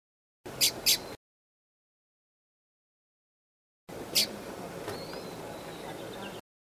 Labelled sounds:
Himalayan Beautiful Rosefinch (Carpodacus pulcherrimus)
- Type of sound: call, call while feeding
- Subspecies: pulcherrimus
- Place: Sangla, Kinnaur, Himachal Pradesh, India
- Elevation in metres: 2600
- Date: 2012-10-12 11:45